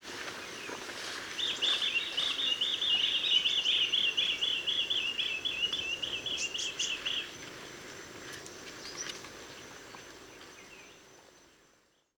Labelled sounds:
Chestnut-headed Bee-eater (Merops leschenaulti)
- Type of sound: call
- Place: Cat Tien National Park, Cochinchina, Vietnam
- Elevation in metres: 70
- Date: 2013-01-09 13:22